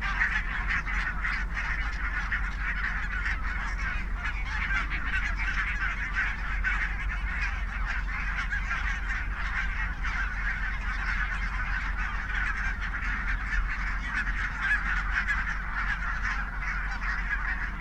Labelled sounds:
Barnacle Goose (Branta leucopsis)